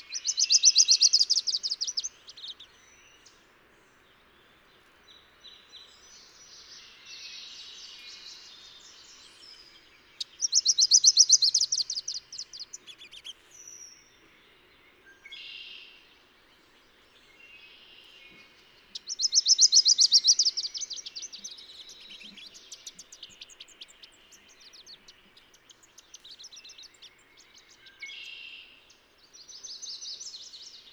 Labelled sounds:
Wilson's Warbler (Cardellina pusilla)